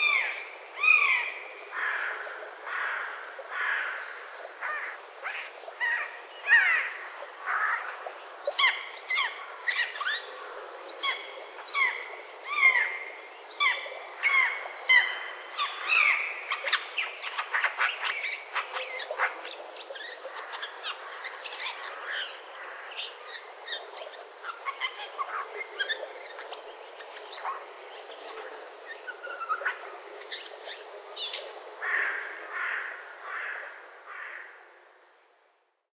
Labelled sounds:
Eurasian Jay (Garrulus glandarius)